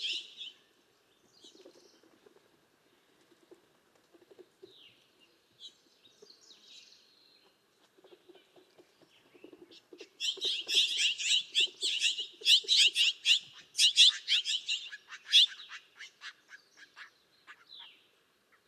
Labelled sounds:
Mexican Jay (Aphelocoma wollweberi)
- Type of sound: call